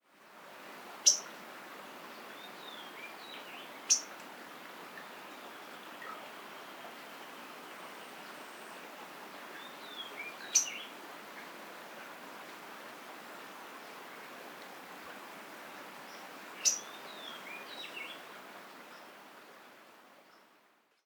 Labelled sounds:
Northern Waterthrush (Parkesia noveboracensis)
- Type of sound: call
- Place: Vereda Bello Horizonte, Camino hacia la Finca Matecaña, Tamara, Casanare, Colombia
- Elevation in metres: 550
- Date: 2015-03-20 10:48